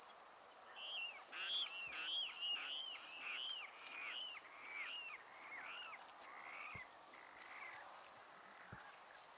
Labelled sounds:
Water Rail (Rallus aquaticus)
- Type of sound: call
- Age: adult
- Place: Saintes-Maries-de-la-Mer, Bouches-du-Rhône, Provence-Alpes-Côte d'Azur, France
- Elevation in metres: 0
- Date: 2020-10-18 20:08
- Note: Many different individuals at this place, i heard a lot of interaction and probable social calls